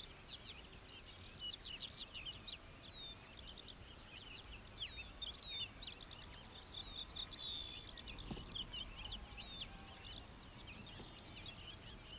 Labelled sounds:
Ortolan Bunting (Emberiza hortulana)
- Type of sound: song